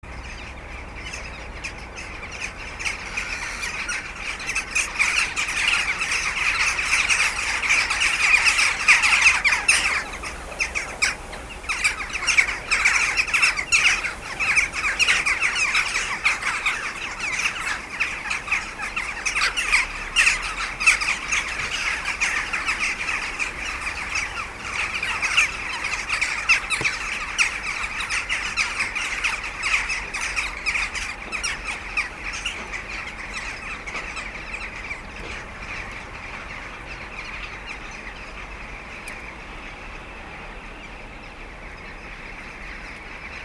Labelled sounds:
Western Jackdaw (Coloeus monedula)
- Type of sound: flight call
- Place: Cheboksary, gorod Cheboksary, Chuvashia, Russian Federation
- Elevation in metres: 140
- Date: 2013-10-26 10:00